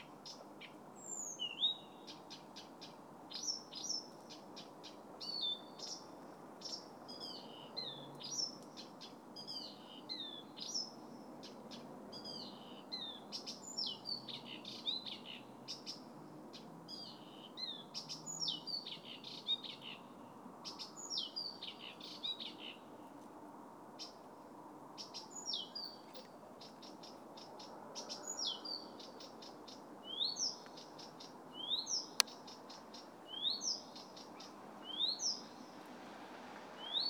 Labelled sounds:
Blyth's Reed Warbler (Acrocephalus dumetorum)
- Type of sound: song